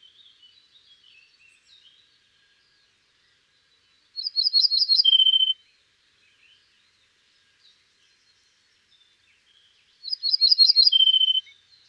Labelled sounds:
Ortolan Bunting (Emberiza hortulana)
- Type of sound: song